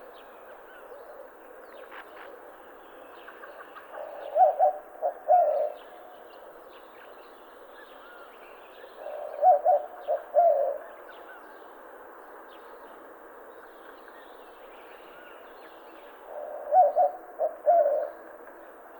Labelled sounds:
White-winged Dove (Zenaida asiatica)
- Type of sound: song